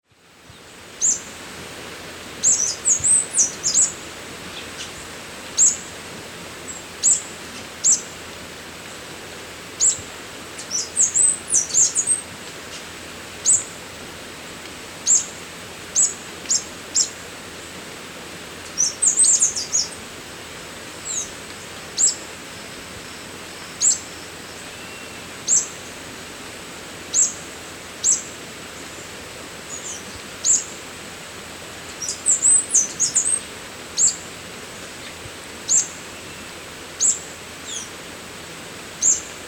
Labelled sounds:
Orange-billed Sparrow (Arremon aurantiirostris)
- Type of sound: song
- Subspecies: occidentalis
- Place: Esmeraldas: ca.26 km W Alto Tambo, 800 m S main road, Ecuador
- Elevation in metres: 200
- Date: 2002-02-15 17:12